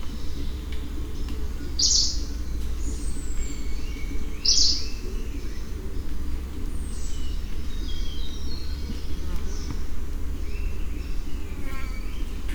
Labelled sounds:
Green Warbler (Phylloscopus nitidus)
- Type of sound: call